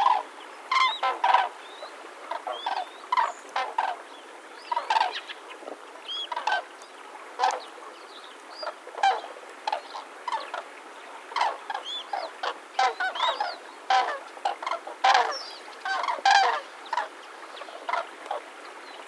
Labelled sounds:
Common Crane (Grus grus)
- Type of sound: flight call